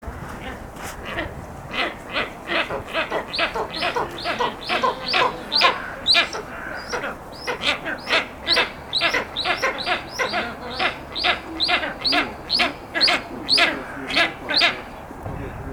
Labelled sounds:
Eastern Imperial Eagle (Aquila heliaca)
- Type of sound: call
- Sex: female
- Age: juvenile
- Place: Moscow Zoo (near Moskva), Moskva, Мосцощ Област, Russian Federation
- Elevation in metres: 150
- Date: 2019-01-03 11:30
- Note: Calls from the open-air cage of the Moscow zoo